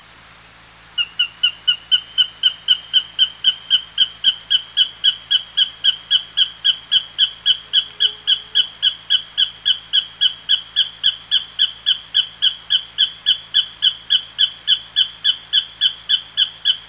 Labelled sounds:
Choco Tapaculo (Scytalopus chocoensis)
- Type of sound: song
- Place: El Placer, Esmeraldas, Ecuador
- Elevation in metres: 600
- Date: 1992-12-25
- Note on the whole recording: ID certainty 100%. (Archiv. tape 35 side B track 29 seq. A)